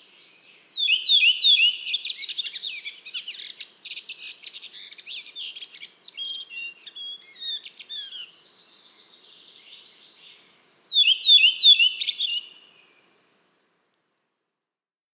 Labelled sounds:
Redwing (Turdus iliacus)
- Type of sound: song